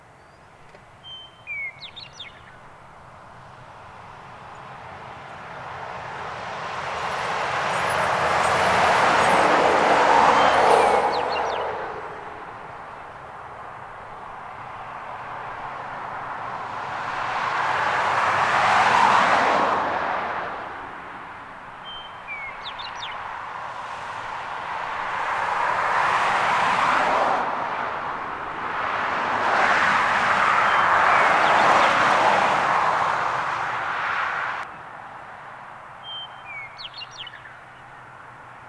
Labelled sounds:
Western Meadowlark (Sturnella neglecta)
- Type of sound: song
- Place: Nesting Eagles Way, Berthoud, Colorado, United States
- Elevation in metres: 1600
- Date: 2023-04-10 14:00